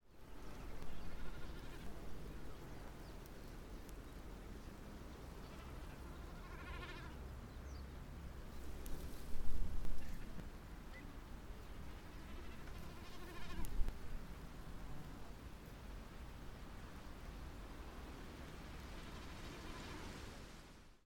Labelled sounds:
Common Snipe (Gallinago gallinago)
- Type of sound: drumming, song
- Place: Grenen, Skagen, Frederikshavn Municipality, North Denmark Region, Denmark
- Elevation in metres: 0
- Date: 2022-06-02 11:45